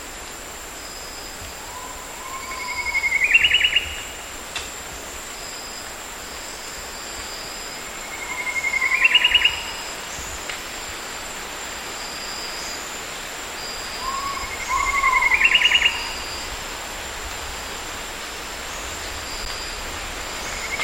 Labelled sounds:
Drab Whistler (Pachycephala griseonota)
- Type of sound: song
- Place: Weda, Central Halmahera, North Maluku, Indonesia
- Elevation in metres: 80
- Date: 2014-09-23 09:30